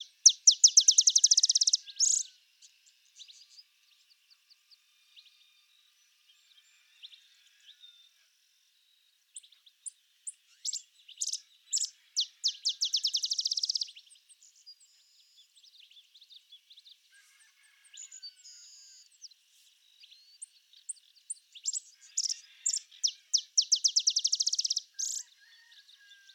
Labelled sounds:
Botteri's Sparrow (Peucaea botterii)
- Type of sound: song
- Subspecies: botterii
- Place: Mexico City, Federal District, laguna de San Gregorio Atpulco, Mexico
- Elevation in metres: 2200
- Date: 2021-08-29 09:00